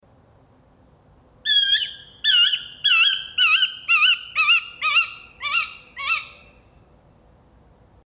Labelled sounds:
Tawny Owl (Strix aluco)
- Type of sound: alarm call, call
- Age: adult
- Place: Mortel, Mook en Middelaar, Limburg, Netherlands
- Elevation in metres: 20
- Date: 2020-09-23 04:44